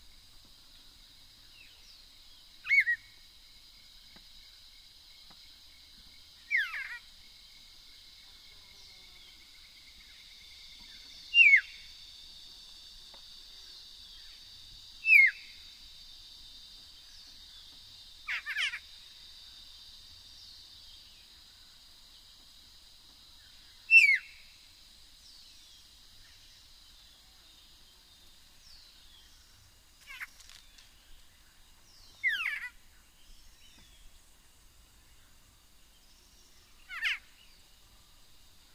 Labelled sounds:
Chestnut-winged Starling (Onychognathus fulgidus)
- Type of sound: call